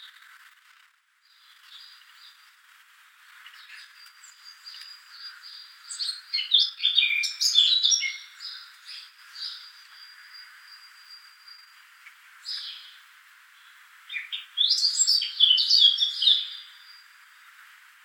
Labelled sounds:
Eurasian Blackcap (Sylvia atricapilla)
- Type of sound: song